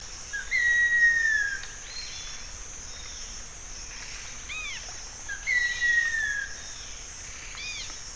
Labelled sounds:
Cinnamon Attila (Attila cinnamomeus)